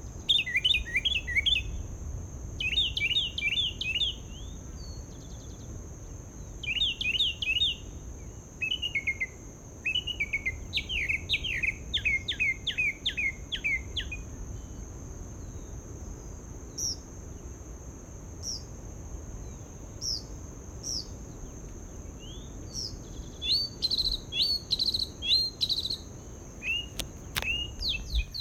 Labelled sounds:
Northern Mockingbird (Mimus polyglottos)
- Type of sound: song